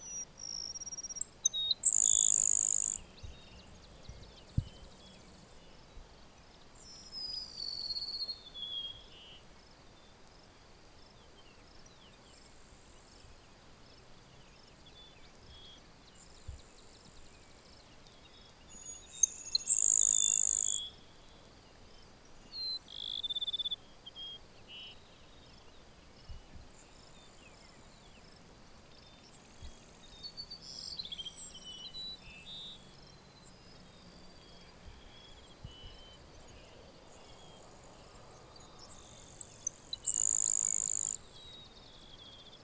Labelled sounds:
Grasshopper Sparrow (Ammodramus savannarum)
- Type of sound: song